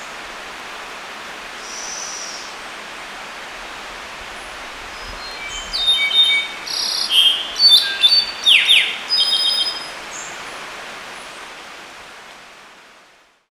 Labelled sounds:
Slate-colored Solitaire (Myadestes unicolor)
- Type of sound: song